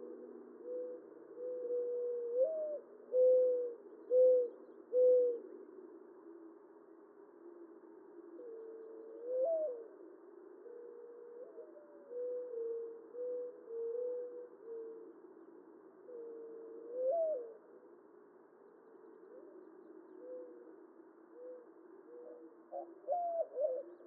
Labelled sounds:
Mourning Dove (Zenaida macroura)